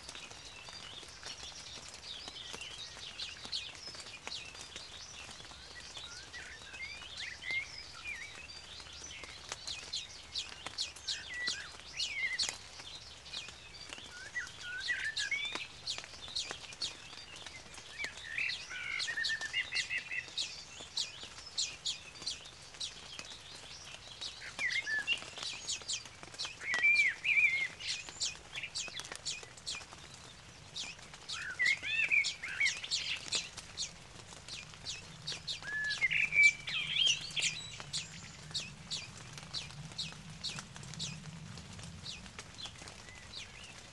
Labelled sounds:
House Sparrow (Passer domesticus)